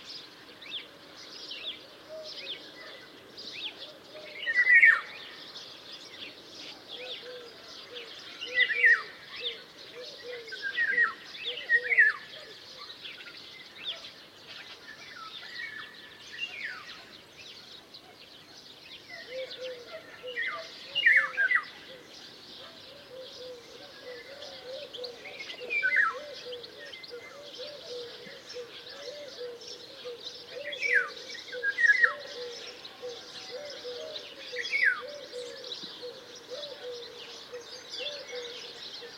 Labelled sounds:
Eurasian Golden Oriole (Oriolus oriolus)
- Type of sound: song